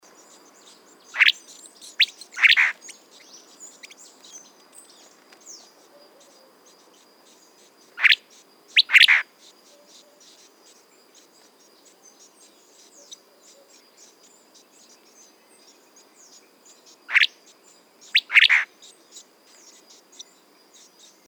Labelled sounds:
Olivaceous Elaenia (Elaenia mesoleuca)
- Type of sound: Song
- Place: Santa Catarina; near Urubici, Brazil
- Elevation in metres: 915
- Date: 2002-11-28 07:20
- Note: Beside SC-430 main road. Edge of humid submontane forest with much bamboo